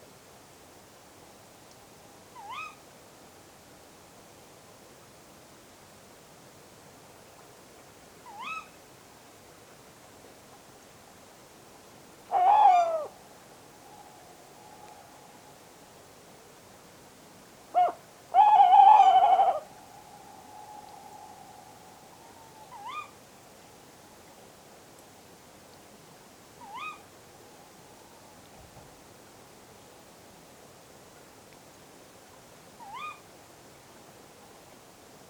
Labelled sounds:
Tawny Owl (Strix aluco)